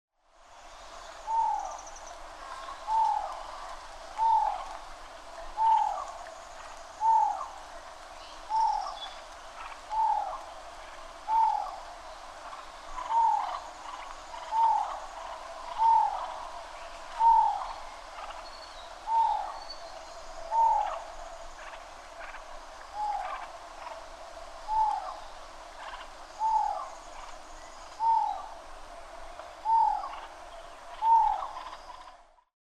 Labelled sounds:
African Barred Owlet (Glaucidium capense)
- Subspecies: etchecopari